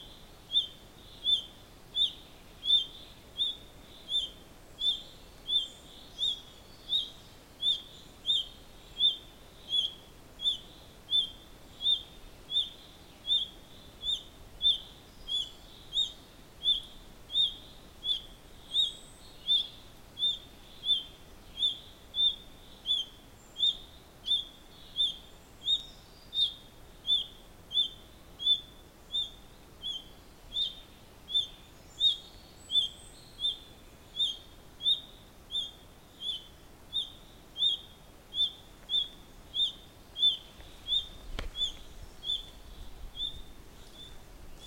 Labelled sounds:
Red-breasted Flycatcher (Ficedula parva)